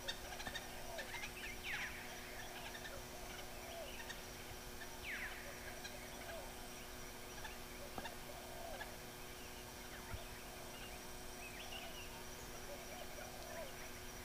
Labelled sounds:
Black-headed Woodpecker (Picus erythropygius)
- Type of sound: call